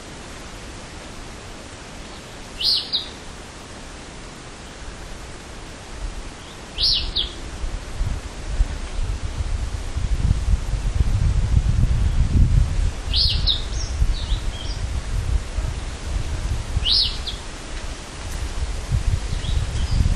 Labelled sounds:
Micronesian Myzomela (Myzomela rubratra)
- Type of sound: song